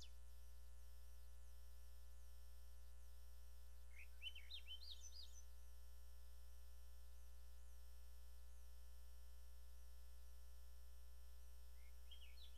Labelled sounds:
Swainson's Thrush (Catharus ustulatus)
- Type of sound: song